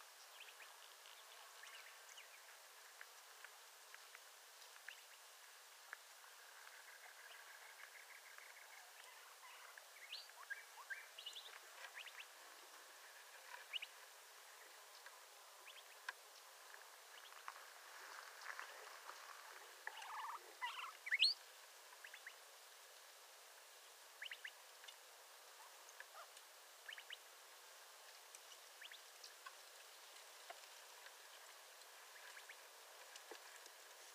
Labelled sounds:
Curve-billed Thrasher (Toxostoma curvirostre)